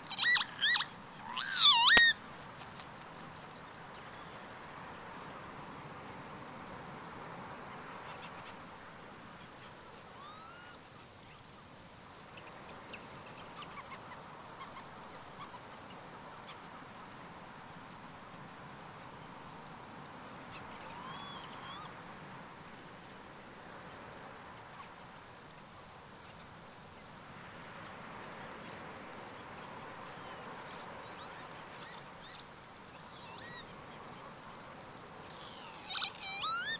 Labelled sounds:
Northern Lapwing (Vanellus vanellus)
- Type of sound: nocturnal flight call